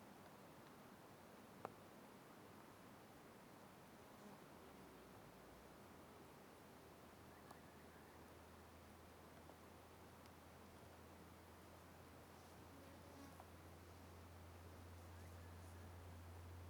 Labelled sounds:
Eurasian Curlew (Numenius arquata)